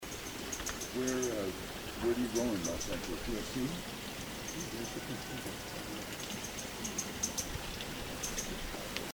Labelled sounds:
Black Inca (Coeligena prunellei)
- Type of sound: song
- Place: Rogitama (Reserva Principe de Arcabuco), Colombia
- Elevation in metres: 2300
- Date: 2011-12-11 08:00